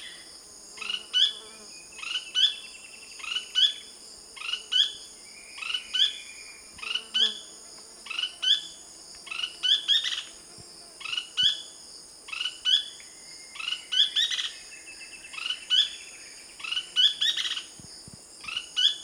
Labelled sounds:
Chestnut-throated Spinetail (Synallaxis cherriei)
- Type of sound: song